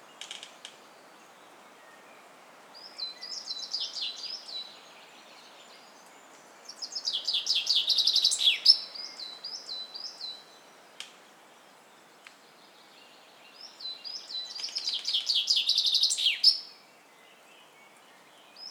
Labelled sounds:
Common Chaffinch (Fringilla coelebs)